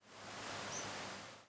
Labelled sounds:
European Pied Flycatcher (Ficedula hypoleuca)
- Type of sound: nocturnal flight call
- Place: Urbanização Mato Santo Espírito, Tavira, Faro, Portugal
- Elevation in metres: 30
- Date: 2021-09-12 01:09
- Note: Zoom H1n - Built-in microphones Audacity (High-pass filter 2500Hz/6dB, sound normalized to -3dB)